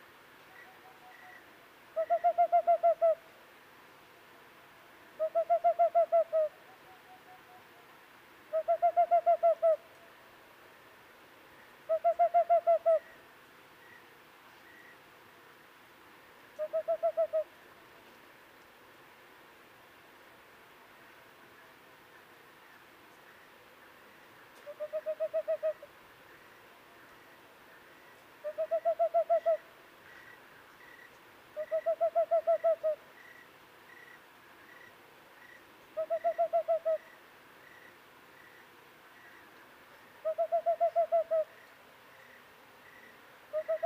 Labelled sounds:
Whiskered Screech Owl (Megascops trichopsis)
- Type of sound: song